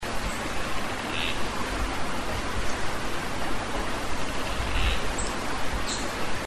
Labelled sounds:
Chestnut-crested Cotinga (Ampelion rufaxilla)
- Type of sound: call
- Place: below Abra Patricia, San Martin, Peru
- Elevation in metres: 1900
- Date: 2004-12-13 11:00